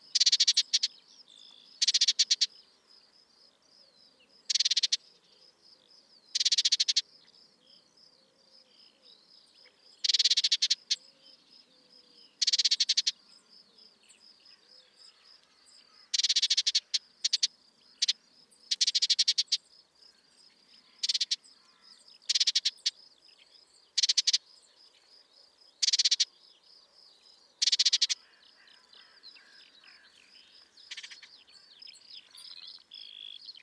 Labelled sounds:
Melodious Warbler (Hippolais polyglotta)
- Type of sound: alarm call, call, rattle
- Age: juvenile
- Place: Moisson, Yvelines, Île-de-France, France
- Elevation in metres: 30
- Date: 2019-07-13 07:00